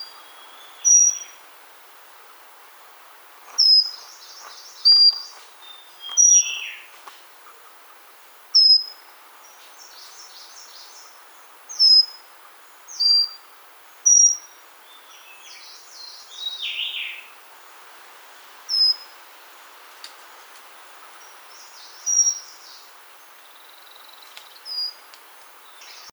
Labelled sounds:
Pygmy Cupwing (Pnoepyga pusilla)
- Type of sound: song